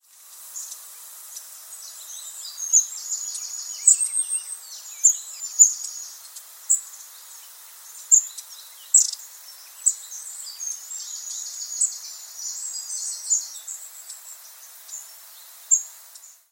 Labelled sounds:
Long-tailed Tit (Aegithalos caudatus)
- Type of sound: flight call
- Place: Pinhal da Gelfa (near Vila Praia de Âncora), Caminha, Viana do Castelo, Portugal
- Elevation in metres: 10
- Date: 2021-04-09 12:08